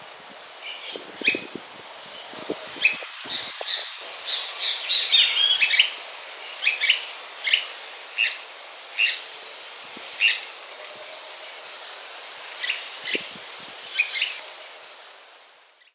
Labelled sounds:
Brown-crested Flycatcher (Myiarchus tyrannulus)
- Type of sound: call